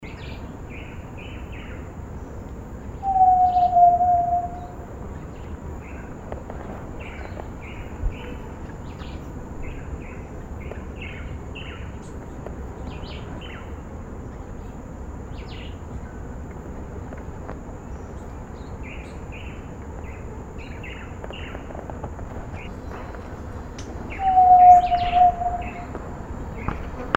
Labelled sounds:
Yellow-legged Tinamou (Crypturellus noctivagus)
- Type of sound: song
- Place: Reserva Volta Velha, Itapoá, SC, Brazil
- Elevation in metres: 0
- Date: 2014-01-14 08:00